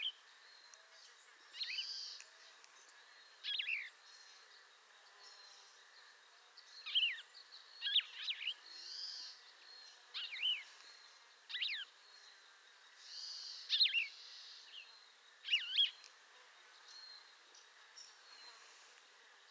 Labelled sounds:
Plumbeous Vireo (Vireo plumbeus)
- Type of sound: song